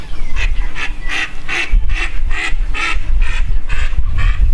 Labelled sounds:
Gadwall (Mareca strepera)
- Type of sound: call, flight call
- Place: Arrondissement d'Aubusson (near Lussat), Creuse, Nouvelle-Aquitaine, France
- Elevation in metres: 380
- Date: 2024-04-07 19:00